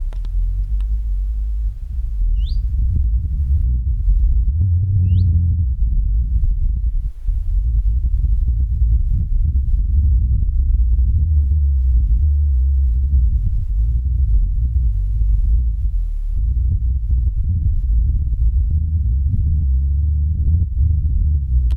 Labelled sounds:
Willow Warbler (Phylloscopus trochilus)
- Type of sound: call
- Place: Donske, Ukraine
- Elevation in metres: 280
- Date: 2020-09-25 09:30